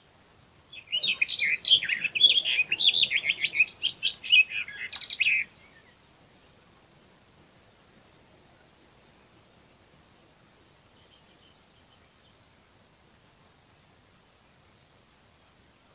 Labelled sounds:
Barred Warbler (Curruca nisoria)
- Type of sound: song